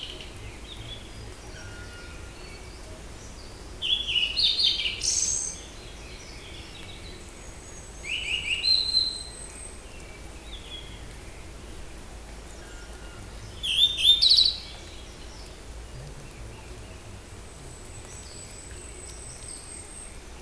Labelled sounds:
Blue-and-white Flycatcher (Cyanoptila cyanomelana)
- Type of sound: song